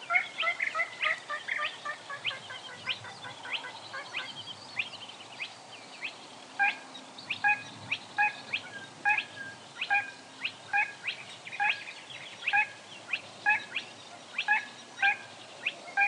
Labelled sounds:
Little Crake (Zapornia parva)
- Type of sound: song